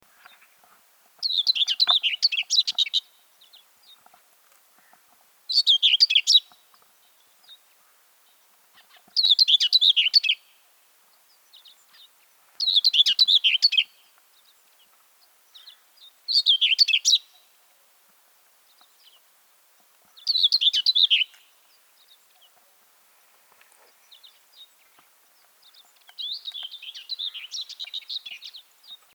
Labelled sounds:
Common Whitethroat (Curruca communis)
- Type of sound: song
- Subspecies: rubicola
- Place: Khustain Nuruu National Park, Argalant, Töv, Mongolia
- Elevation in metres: 1600
- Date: 2017-06-05 04:34